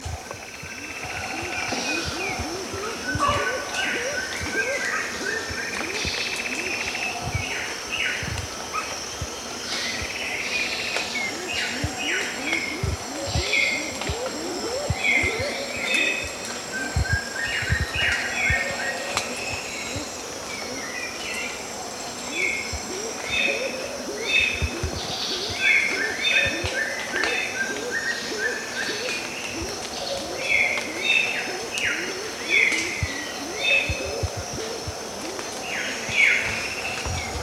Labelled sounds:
Capped Heron (Pilherodius pileatus)
- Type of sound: call
- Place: Rio Cristalino Jungle Lodge, Mato Grosso, Brazil
- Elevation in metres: 200
- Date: 2005-07-23 07:30
- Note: ID certainty 100%. (Archiv. tape 373 side B track 18 seq. B)